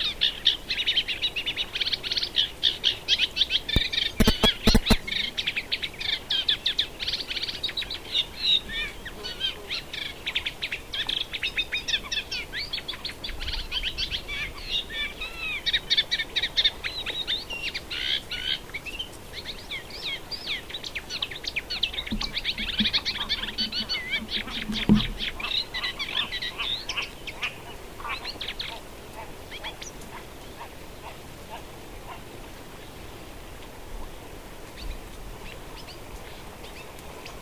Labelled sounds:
Eurasian Reed Warbler (Acrocephalus scirpaceus)